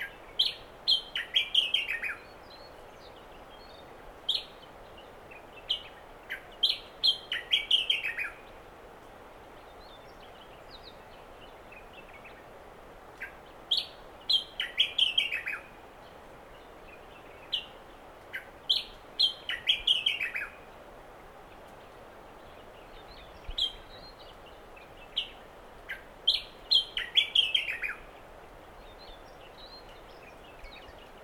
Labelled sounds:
Sakhalin Grasshopper Warbler (Helopsaltes amnicola)
- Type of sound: song